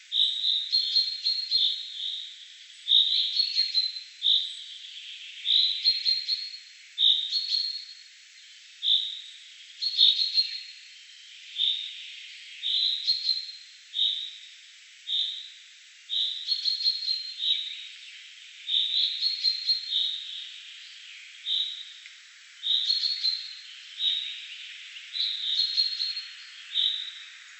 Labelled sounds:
Common Chaffinch (Fringilla coelebs)